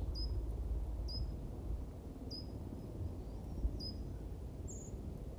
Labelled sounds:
Short-toed Treecreeper (Certhia brachydactyla)
- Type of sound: call
- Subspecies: dorotheae
- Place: Persephone Hiking Trail (near Troodos), Limassol, Cyprus
- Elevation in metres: 1700
- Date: 2023-04-20 11:00